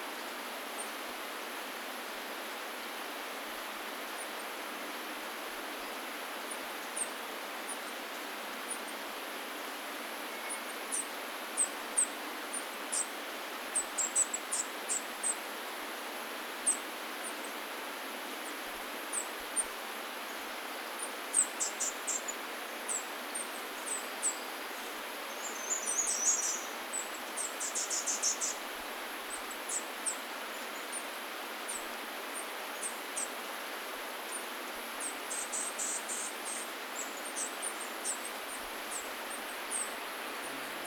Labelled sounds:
Rifleman (Acanthisitta chloris)
- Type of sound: call
- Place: Mount Aspiring National Park, Westland District, West Coast, New Zealand
- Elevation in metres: 1000
- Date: 2014-01-05 09:00